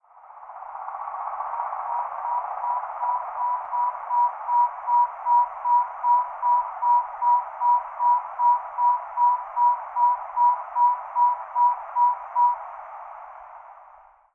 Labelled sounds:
Spotted Bamboowren (Psilorhamphus guttatus)
- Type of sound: song
- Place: Salseiro, Vidal Ramos, Santa Catarina, Brazil
- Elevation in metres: 450
- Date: 2011-03-13